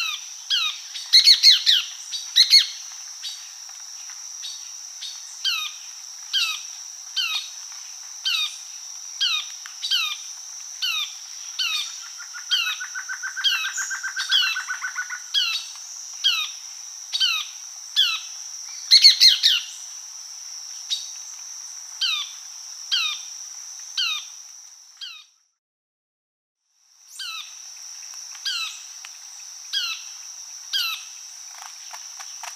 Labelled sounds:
Dusky-chested Flycatcher (Myiozetetes luteiventris)
- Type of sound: call